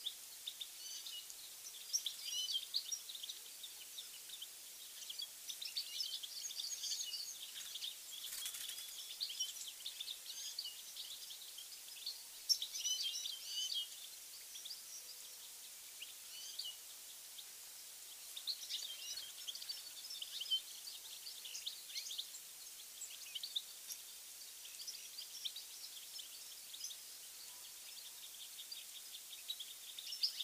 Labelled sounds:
European Goldfinch (Carduelis carduelis)